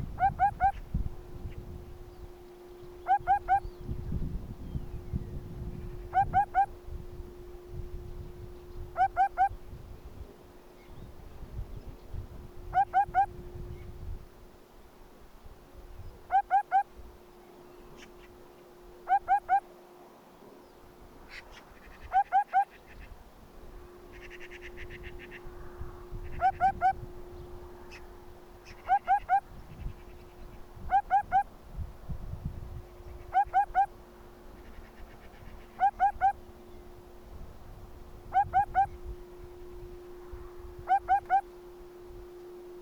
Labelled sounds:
Eurasian Hoopoe (Upupa epops)